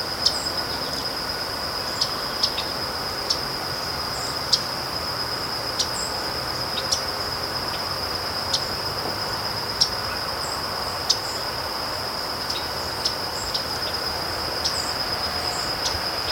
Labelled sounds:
Myrtle Warbler (Setophaga coronata)